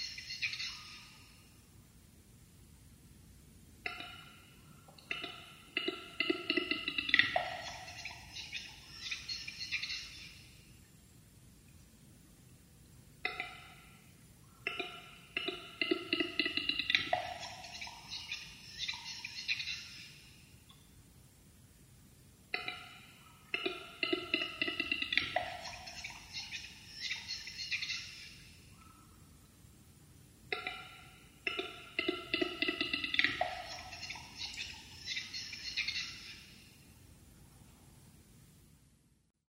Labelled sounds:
Western Capercaillie (Tetrao urogallus)
- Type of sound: song